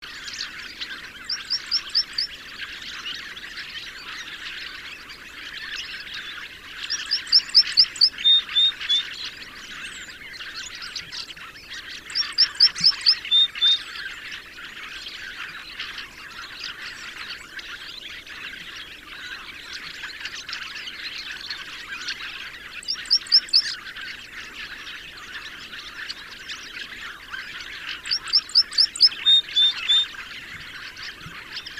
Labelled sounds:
Red Crossbill (Loxia curvirostra)
- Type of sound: song
- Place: Beatenberg BE, Switzerland
- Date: 2007-02-23